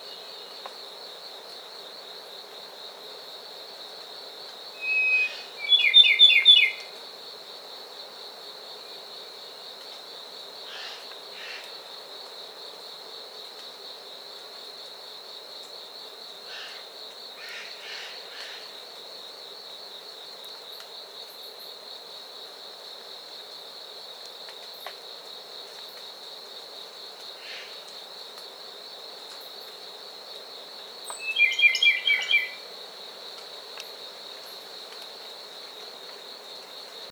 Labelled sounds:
Ryukyu Robin (Larvivora komadori)
- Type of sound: song